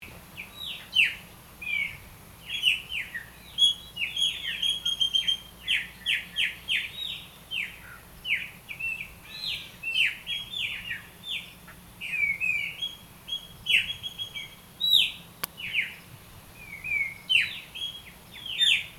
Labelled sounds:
Chopi Blackbird (Gnorimopsar chopi)
- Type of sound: dawn song, song
- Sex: male
- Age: adult
- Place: Pousada do Parque, Chapada dos Guimares, Mato Grosso, Brazil
- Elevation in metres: 700
- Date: 2023-09-13 05:30
- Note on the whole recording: Multiple birds singing in lodge grounds, closest bird about 10m away